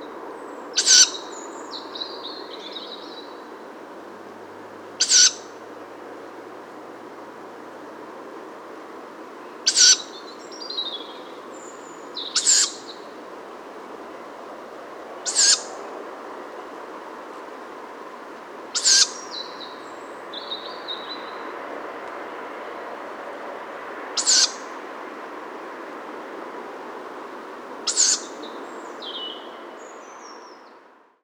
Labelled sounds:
Tawny Owl (Strix aluco)